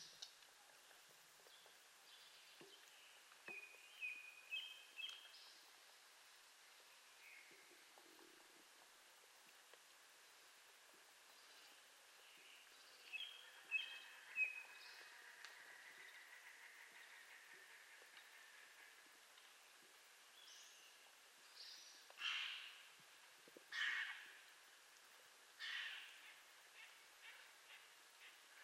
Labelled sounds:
Sulphur-bellied Flycatcher (Myiodynastes luteiventris)